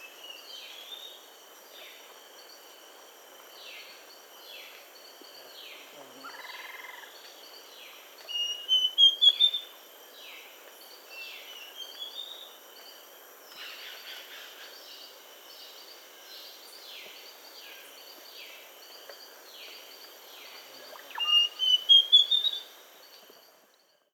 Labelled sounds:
Northern Chestnut-tailed Antbird (Sciaphylax castanea)
- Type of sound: song